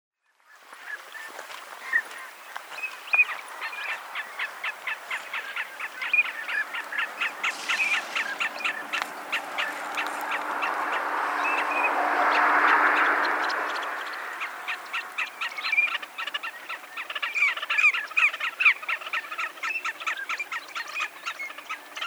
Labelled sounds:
Yellow-billed Teal (Anas flavirostris)
- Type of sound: call, song
- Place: Chapare, Departamento de Cochabamba, Bolivia
- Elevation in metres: 3300
- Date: 2016-09-12 14:00
- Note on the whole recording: Whistle display and chuckle vocalizations from a large group along edge of reservoir. Unfortunately, a loud Tringa melanoleuca (with abnormal voice) was yapping most of this recording